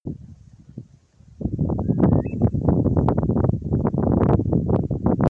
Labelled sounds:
Eurasian Curlew (Numenius arquata)
- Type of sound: call, flight call
- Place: Vardarac, Općina Bilje, Osijek-Baranja County, Croatia
- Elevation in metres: 80
- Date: 2022-01-28 11:30
- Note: four birds foraging along dike; flying around and calling; windy day